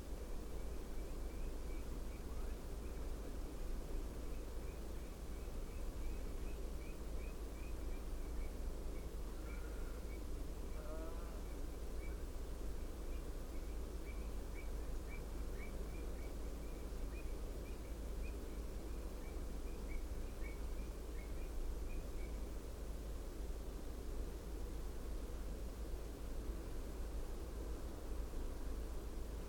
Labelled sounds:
Pied Avocet (Recurvirostra avosetta)
- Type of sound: nocturnal flight call